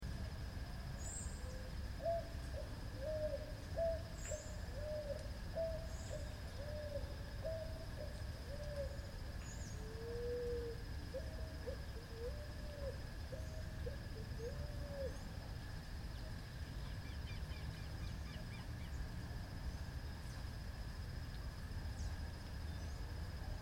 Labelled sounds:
Picazuro Pigeon (Patagioenas picazuro)
- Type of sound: song
- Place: Colón, Departamento Colón, Entre Ríos, Argentina
- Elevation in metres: 10
- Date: 2020-04-28 16:30